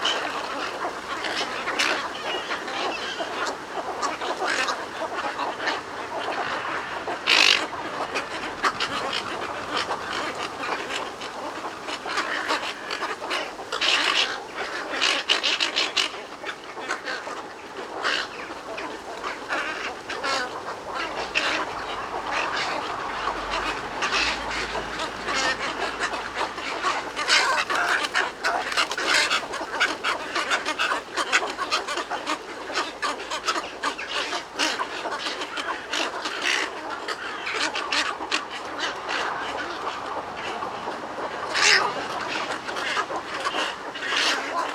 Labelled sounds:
Western Cattle Egret (Bubulcus ibis)